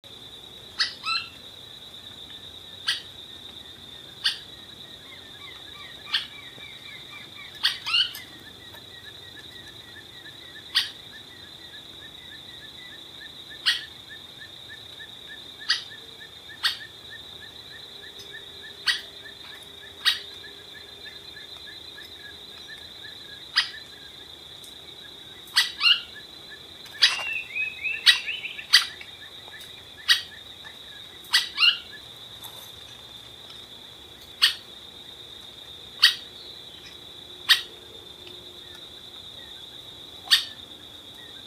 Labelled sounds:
White-eyed Foliage-gleaner (Automolus leucophthalmus)
- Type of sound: alarm call, song
- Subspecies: sulphurascens
- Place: Nerópolis, Goiás-Fundação Paulo de Tarso, Brazil
- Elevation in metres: 850
- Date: 2018-05-16 7:11